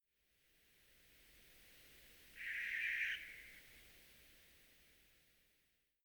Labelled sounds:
Western Barn Owl (Tyto alba)
- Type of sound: song
- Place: Sevenum, Horst aan de Maas, Limburg, Netherlands
- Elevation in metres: 30
- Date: 2020-03-16 02:15